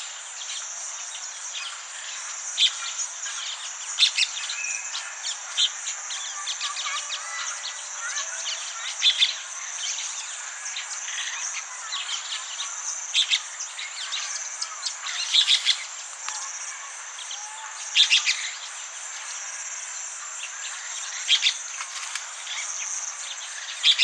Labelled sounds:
Yellow-billed Shrike (Corvinella corvina)
- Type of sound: call